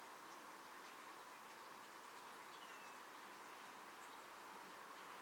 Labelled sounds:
European Golden Plover (Pluvialis apricaria)
- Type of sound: nocturnal flight call
- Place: West Ealing, Greater London, England, United Kingdom
- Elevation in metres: 40
- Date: 2021-02-15 20:00
- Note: High Pass Filter at 1200HZ applied